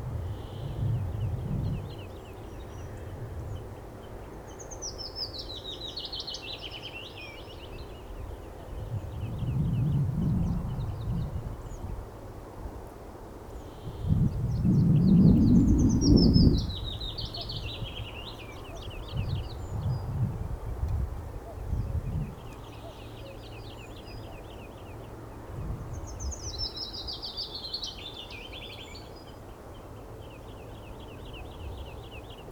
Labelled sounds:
Willow Warbler (Phylloscopus trochilus)
- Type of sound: song